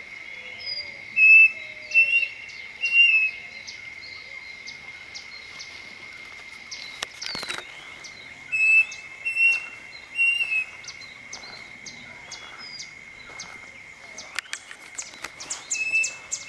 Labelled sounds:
Striped Cuckoo (Tapera naevia)
- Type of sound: call